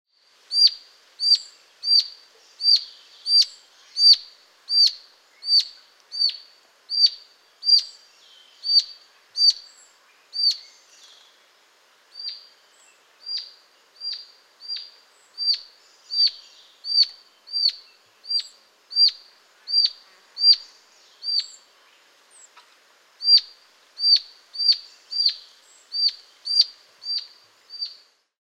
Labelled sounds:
Collared Flycatcher (Ficedula albicollis)
- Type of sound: call
- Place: Lukusuzi NP, Eastern province, Zambia
- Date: 2017-12-08 08:00